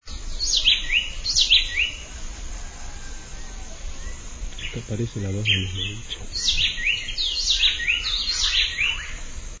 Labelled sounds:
Fawn-breasted Wren (Cantorchilus guarayanus)
- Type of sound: song
- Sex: female, male
- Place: Yacuma, Beni Department, Bolivia
- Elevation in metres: 190
- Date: 1998-10-03 06:30
- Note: Two similar song phrases by the same bird